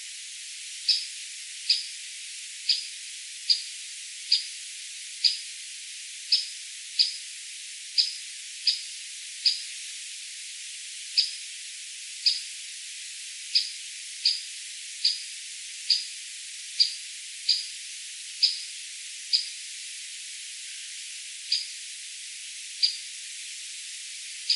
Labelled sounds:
Great Spotted Woodpecker (Dendrocopos major)
- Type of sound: alarm call